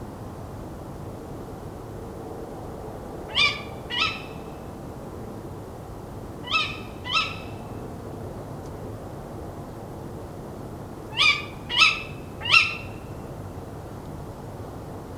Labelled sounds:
Tawny Owl (Strix aluco)
- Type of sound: call